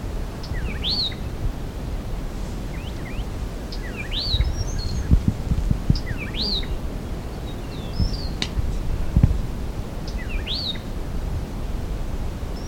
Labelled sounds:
White-eyed Vireo (Vireo griseus)
- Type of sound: song